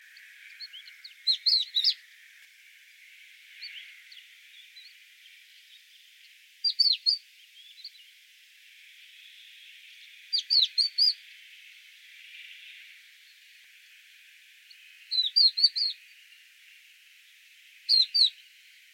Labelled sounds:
Crested Lark (Galerida cristata)
- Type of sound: call, song
- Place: Cortijo Salinas, Montecorte, Málaga, Andalucía, Spain
- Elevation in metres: 460
- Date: 2016-10-05 07:00